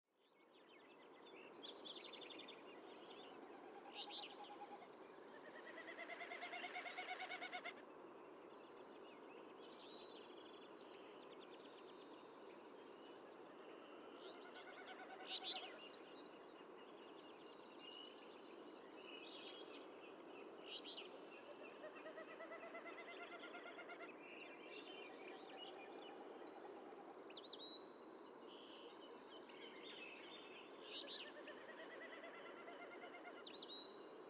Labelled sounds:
Wilson's Snipe (Gallinago delicata)
- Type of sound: song
- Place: Eagle River Nature Center, Anchorage, Alaska, United States
- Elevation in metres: 150
- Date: 2017-06-19 07:44